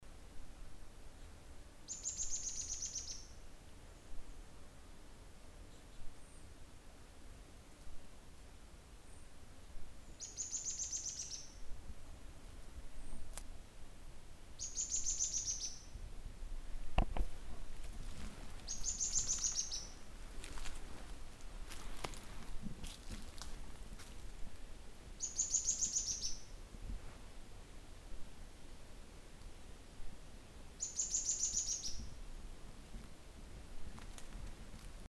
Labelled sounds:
Streaked Xenops (Xenops rutilans)
- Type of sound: song
- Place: Prefectura de Garabí, Corrientes, Argentina
- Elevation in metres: 40
- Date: 2011-07-21 19:00